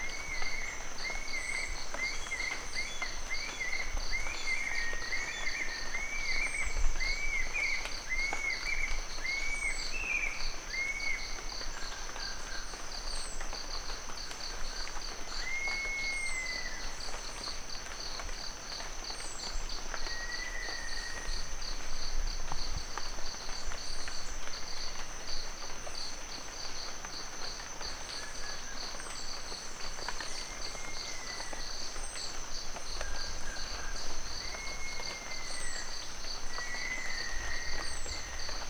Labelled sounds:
Plumbeous Hawk (Cryptoleucopteryx plumbea)
- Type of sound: call